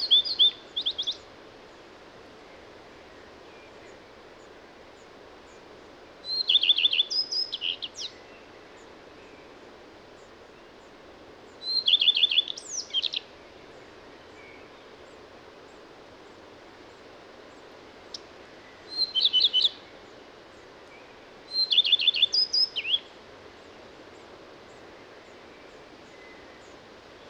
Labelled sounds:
Common Redstart (Phoenicurus phoenicurus)
- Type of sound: song